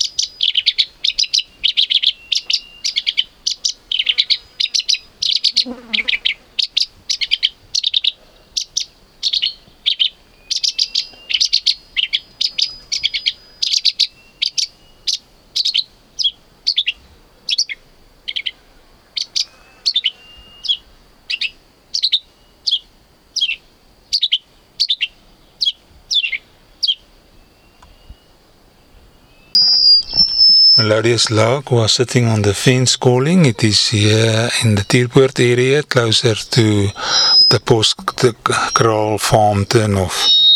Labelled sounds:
Melodious Lark (Mirafra cheniana)